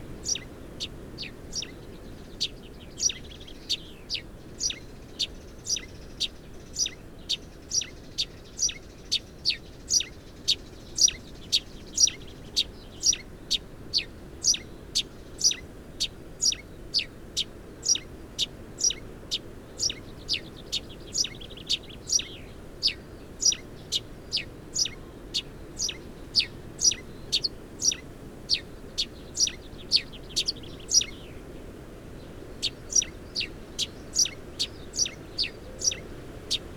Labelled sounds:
Eurasian Tree Sparrow (Passer montanus)
- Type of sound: song